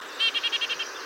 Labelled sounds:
Chinese White-browed Rosefinch (Carpodacus dubius)
- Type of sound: call
- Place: Aba Zangzuqiangzuzizhizhou, Sichuan Sheng, China
- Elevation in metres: 3500
- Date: 2016-06-11 07:00